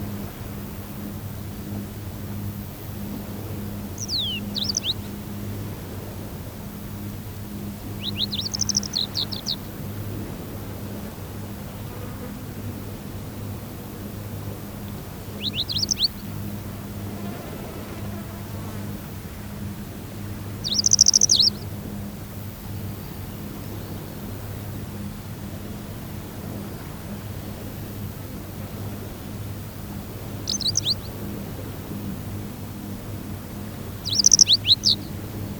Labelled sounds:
Eurasian Skylark (Alauda arvensis)